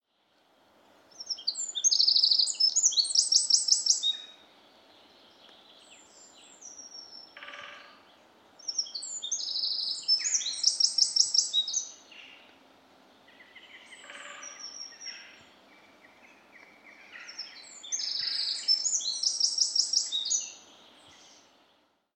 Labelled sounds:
Eurasian Wren (Troglodytes troglodytes)
- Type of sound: song
- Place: Baggböle, Umeå, Västerbottens län, Sweden
- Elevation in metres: 10
- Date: 2020-04-07 08:00